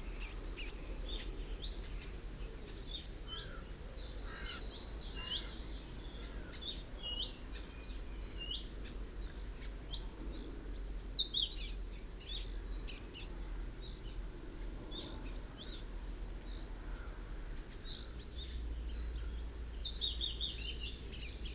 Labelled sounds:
Willow Warbler (Phylloscopus trochilus)